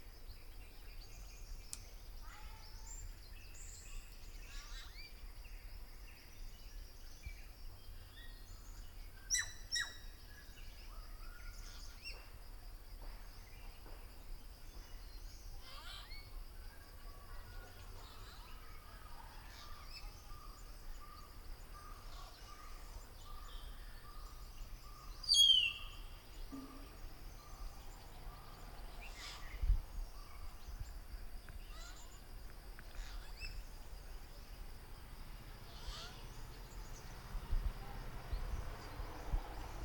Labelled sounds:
Southern Hill Myna (Gracula indica)